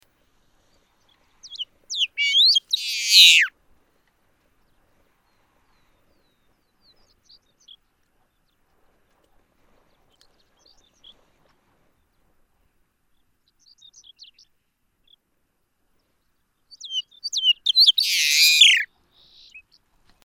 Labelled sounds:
Long-tailed Meadowlark (Leistes loyca)
- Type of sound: song
- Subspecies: loyca
- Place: Cerro Negro, Tierra del Fuego, XII Region, Chile
- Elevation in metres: 60
- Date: 2011-10-26 11:40